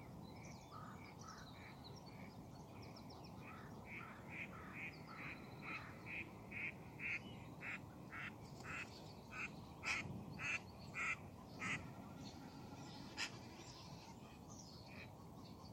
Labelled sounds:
Common Snipe (Gallinago gallinago)
- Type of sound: call